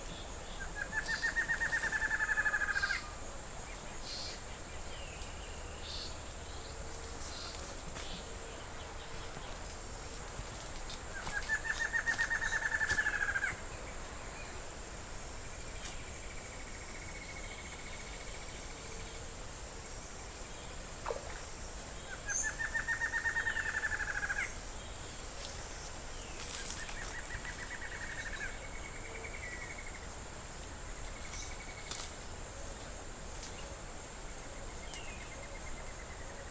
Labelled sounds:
Chestnut-backed Antshrike (Thamnophilus palliatus)
- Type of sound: song
- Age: adult
- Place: Foz do rio Sucupira, Porto Franco, Maranhão, Brazil
- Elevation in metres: 140
- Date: 2023-07-07 10:05
- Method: in the hand